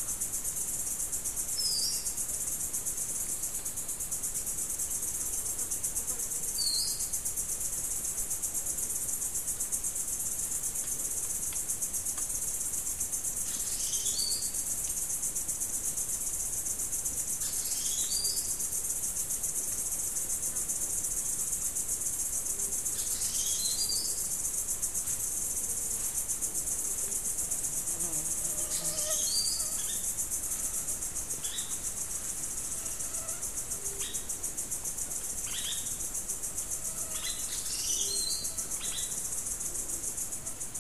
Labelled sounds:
Crested Becard (Pachyramphus validus)